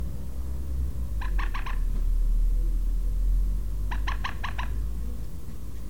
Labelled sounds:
Common Moorhen (Gallinula chloropus)
- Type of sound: flight call, nocturnal flight call
- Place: Great Britain (near Hunmanby), North Yorkshire, England, United Kingdom
- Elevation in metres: 60
- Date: 2021-03-05 22:08